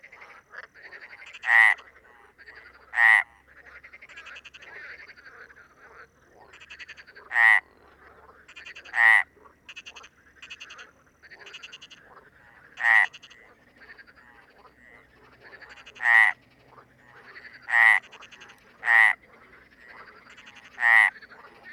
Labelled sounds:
Mediterranean Tree Frog (Hyla meridionalis)
- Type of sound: advertisement call